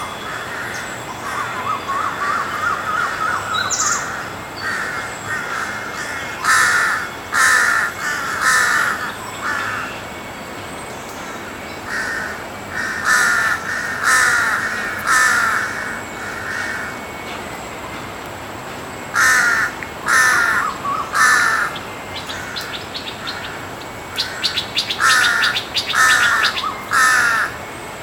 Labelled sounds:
Large-billed Crow (Corvus macrorhynchos)
- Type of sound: call
- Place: Benchakitti Park (near Bangkok), Khlong Toei, Krung Thep Maha Nakhon, Thailand
- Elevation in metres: 0
- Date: 2023-10-24 09:30